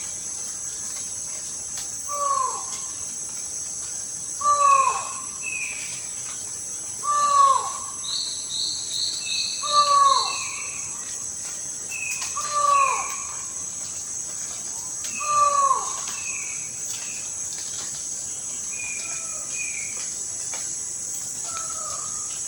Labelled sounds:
Collared Forest Falcon (Micrastur semitorquatus)
- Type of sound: song
- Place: Pipeline Road, Soberania National Park, Panama
- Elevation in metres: 70
- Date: 2020-07-28 07:52